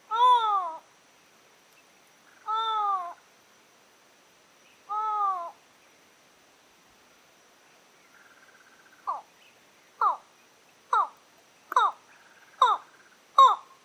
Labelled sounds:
Collared Forest Falcon (Micrastur semitorquatus)
- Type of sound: song